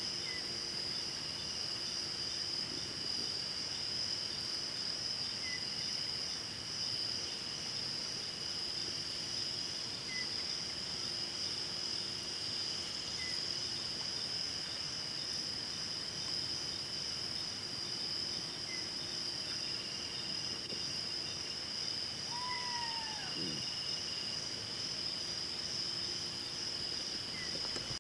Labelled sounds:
Mottled Owl (Strix virgata)
- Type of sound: call